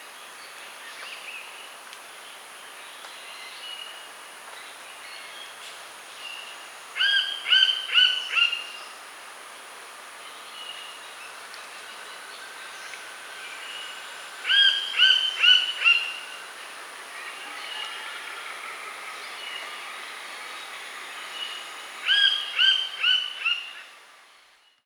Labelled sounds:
Bay Woodpecker (Blythipicus pyrrhotis)